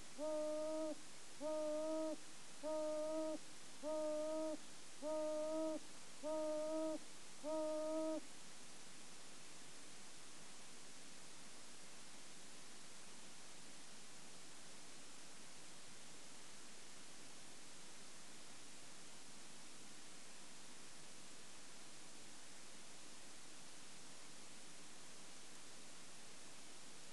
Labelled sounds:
Tawny Frogmouth (Podargus strigoides)
- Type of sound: song